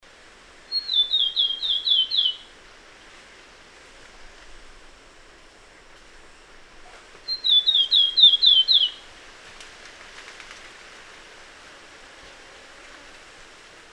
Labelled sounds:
Papuan White-eye (Zosterops novaeguineae)
- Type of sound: song
- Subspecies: novaeguineae
- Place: Arfak Mountain Trek, Ciraubri camp, Irian Jaya Barat, Indonesia
- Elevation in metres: 1600
- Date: 2009-07-18 12:30